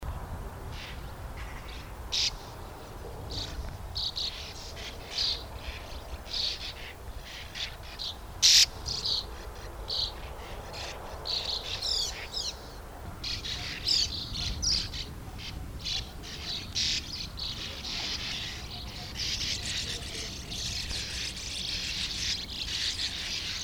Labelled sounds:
Sand Martin (Riparia riparia)
- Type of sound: flight call
- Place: Biebrza National Park (near Gugny), Podlaskie Voivodeship, Poland
- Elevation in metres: 110
- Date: 2014-07-30 06:00